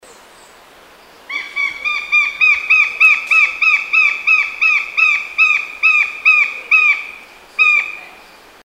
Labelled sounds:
Henst's Goshawk (Accipiter henstii)
- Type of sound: flight call
- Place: Ranomafana National Park, Fianarantsoa, Madagascar
- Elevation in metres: 1100
- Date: 2013-11-08 16:30